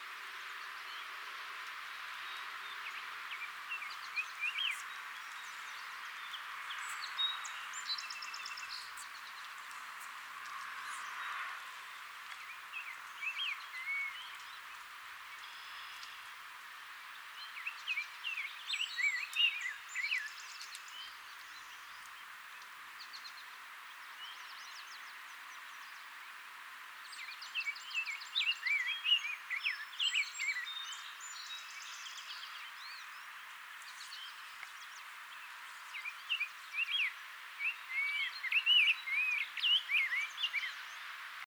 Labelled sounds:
Rose-breasted Grosbeak (Pheucticus ludovicianus)
- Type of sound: song